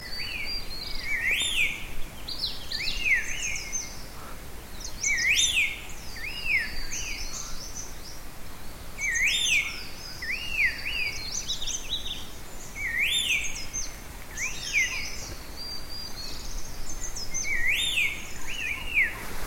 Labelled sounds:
Black-faced Laughingthrush (Trochalopteron affine)
- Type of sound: song
- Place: Singhalila NP, Darjeeling, India
- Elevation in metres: 3100
- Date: 2014-03-28 08:30
- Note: Commonly heard in the Gairibas region of Singalila National Park. Didn't see the bird while recording. Recorded with Edirol R09HR with built-in microphone in stereo. No major editing done in post except pushing up the volume